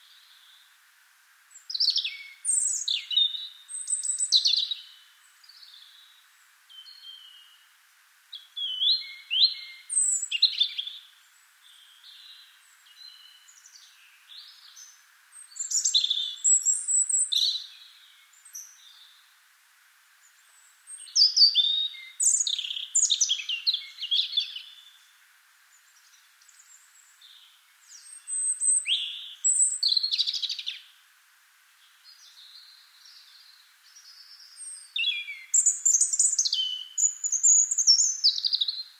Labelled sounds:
European Robin (Erithacus rubecula)
- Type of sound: song